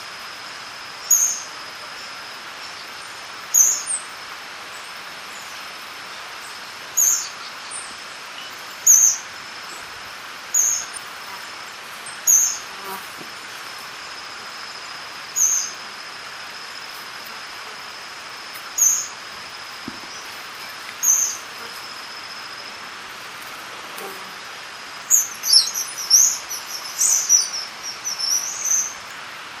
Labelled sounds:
Variegated Flycatcher (Empidonomus varius)
- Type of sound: song
- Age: adult
- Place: Aparecida de Goiânia, Goiás - Serra das areias, Brazil
- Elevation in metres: 1000
- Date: 2020-12-23 9:13